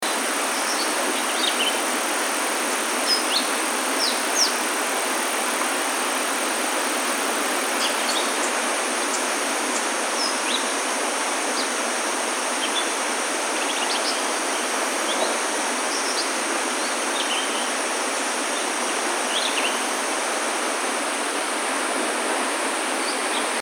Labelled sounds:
Javan Leafbird (Chloropsis cochinchinensis)
- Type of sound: call
- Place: Gunung Halimun National Park, Java, Indonesia
- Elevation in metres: 1000
- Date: 2012-11-02 10:00